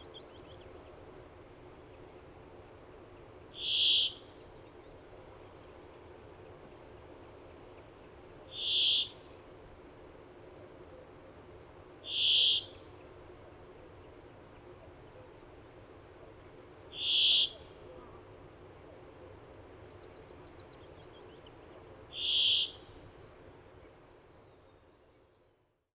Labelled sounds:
Brambling (Fringilla montifringilla)
- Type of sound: song